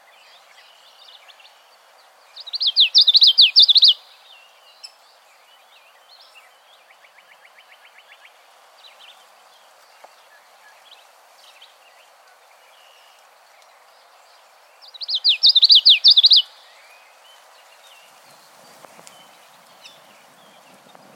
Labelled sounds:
Common Yellowthroat (Geothlypis trichas)
- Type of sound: song